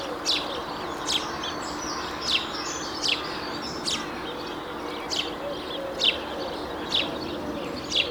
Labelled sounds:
Eurasian Tree Sparrow (Passer montanus)
- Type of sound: call
- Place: Gedser, Danmarksgade, Denmark
- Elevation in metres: 0
- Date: 2017-05-19 06:40